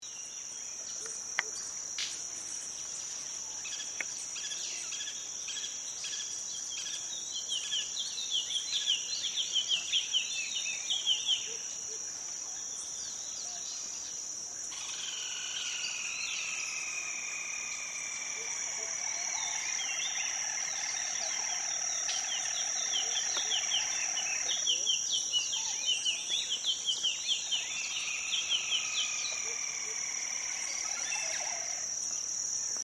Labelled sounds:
Ruddy Crake (Laterallus ruber)
- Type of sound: song
- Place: Lancetilla Botanical Garden access road, Honduras
- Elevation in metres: 30
- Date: 2014-03-14 07:00
- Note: Many birds singing at once. Ruddy Crake sings at 0:14 and 0:27. Thick-billed Seed Finch sings in the foreground at 0:06 and 0:21. Wide road cut through 60 year old humid rainforest (old mahogany plantation)